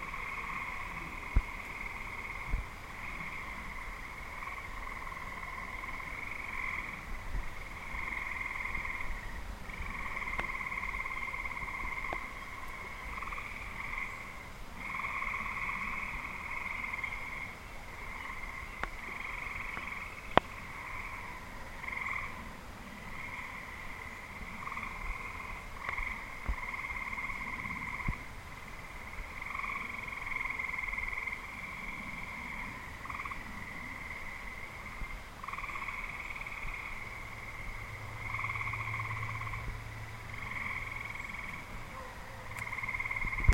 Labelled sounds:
Eastern Gray Treefrog (Dryophytes versicolor)
- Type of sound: advertisement call